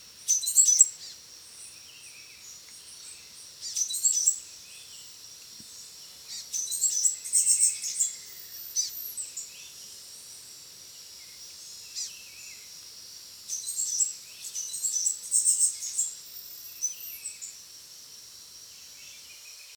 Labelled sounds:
Sooty Grassquit (Asemospiza fuliginosa)
- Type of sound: song